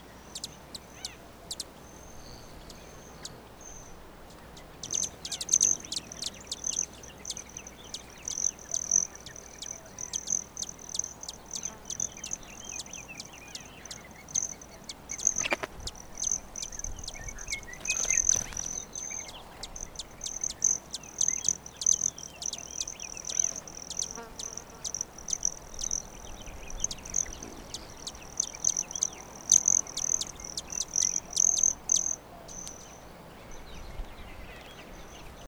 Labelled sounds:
Broad-tailed Hummingbird (Selasphorus platycercus)
- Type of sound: call